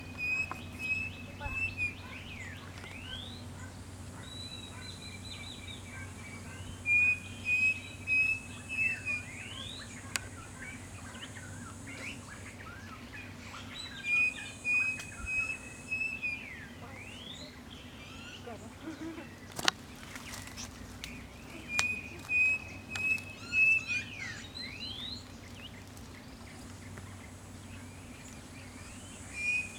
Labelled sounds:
Striped Cuckoo (Tapera naevia)
- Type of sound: song
- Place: Sitio Arqueológico Cihuatán, Aguilares, San Salvador, El Salvador
- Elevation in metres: 320
- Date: 2019-04-07 11:00